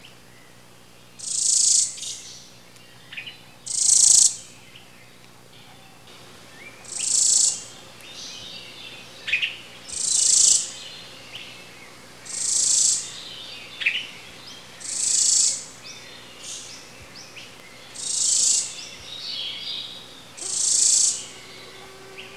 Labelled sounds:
Crescent-chested Warbler (Oreothlypis superciliosa)
- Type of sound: song
- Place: Rancho El Cielo, Tamaulipas, Mexico
- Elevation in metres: 1000
- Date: 2000-06-04 13:00
- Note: ID certainty 100%. (Archiv. tape 103 side B track 12 seq. B)